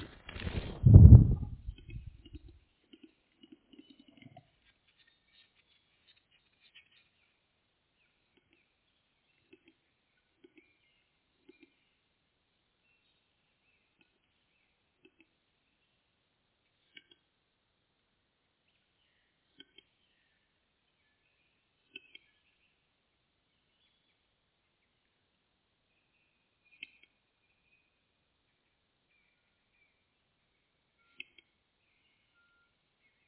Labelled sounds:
Western Capercaillie (Tetrao urogallus)
- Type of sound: song